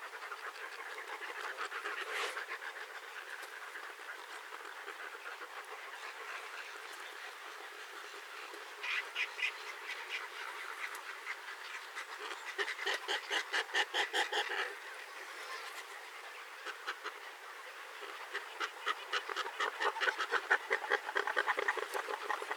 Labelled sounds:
Antarctic Petrel (Thalassoica antarctica)